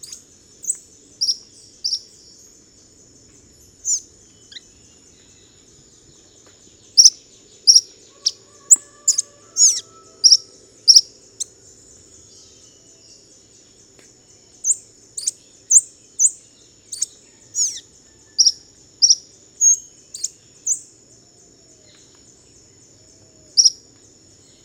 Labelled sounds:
Scaly-breasted Hummingbird (Phaeochroa cuvierii)
- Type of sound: song